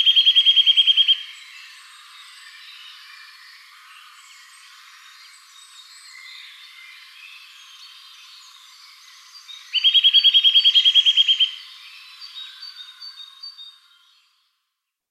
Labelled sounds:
Eurasian Nuthatch (Sitta europaea)